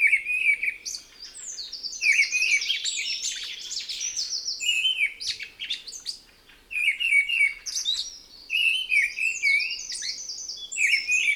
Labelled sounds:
Mistle Thrush (Turdus viscivorus)
- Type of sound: song